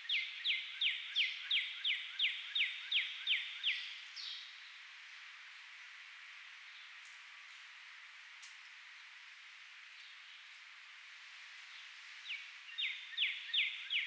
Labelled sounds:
Northern Cardinal (Cardinalis cardinalis)